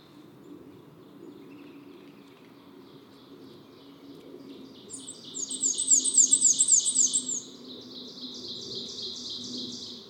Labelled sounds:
Black-and-white Warbler (Mniotilta varia)